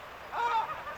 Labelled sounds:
Lesser Black-backed Gull (Larus fuscus)
- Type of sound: flight call
- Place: Great Britain (near Oxford), Oxfordshire, England, United Kingdom
- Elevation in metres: 60
- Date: 2021-01-24 12:38
- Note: Comments: None. Recording modifications: No edits. Recorded using Olympus LS-P1. Habitat (inc. vegetation and level): River Thames in Oxford. Behaviour: Bird calling while in a feeding frenzy on a loaf of bread on the river. Sex (with ID cues): None. Weather and other conditions: Cloudy afternoon. Comments on other birds: None